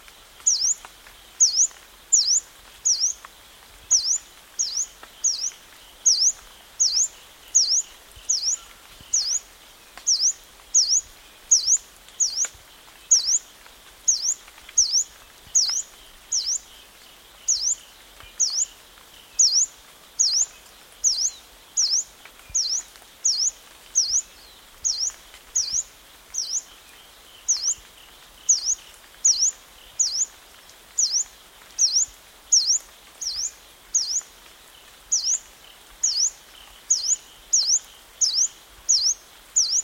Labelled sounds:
Yellow-browed Warbler (Phylloscopus inornatus)
- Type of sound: call
- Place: Doi Lang, Fang, Chiang Mai, Thailand
- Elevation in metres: 1500
- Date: 2016-10-29 09:30